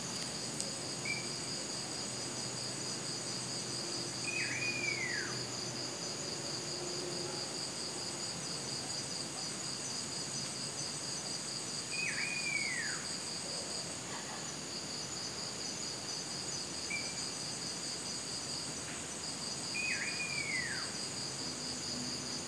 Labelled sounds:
Great Eared Nightjar (Lyncornis macrotis)
- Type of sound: song
- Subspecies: cerviniceps
- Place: Boathouse, Kep, Cambodia
- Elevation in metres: 30
- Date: 2012-12-25 19:07
- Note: Recorded at Kep resorts in the evening at around sunset time, presumably soon after